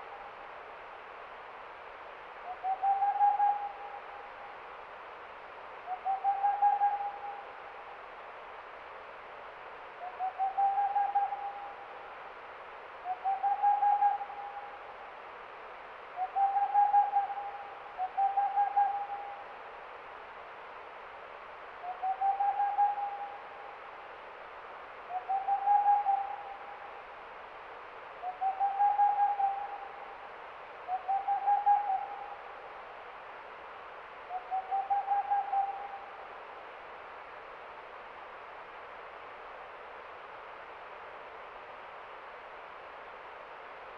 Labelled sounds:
Boreal Owl (Aegolius funereus)
- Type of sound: song